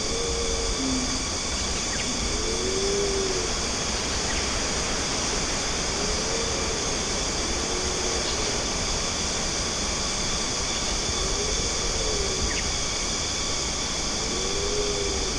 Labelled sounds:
Red-knobbed Imperial Pigeon (Ducula rubricera)
- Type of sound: song
- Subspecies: rubricera
- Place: Limbin Rd., New Ireland Province, Papua New Guinea
- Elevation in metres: 1100
- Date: 2014-02-16 11:00
- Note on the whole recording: With Black Imperial-Pigeon in canopy